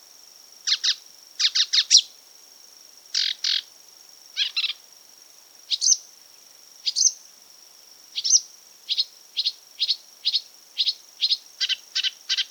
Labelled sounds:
Marsh Warbler (Acrocephalus palustris)
- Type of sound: song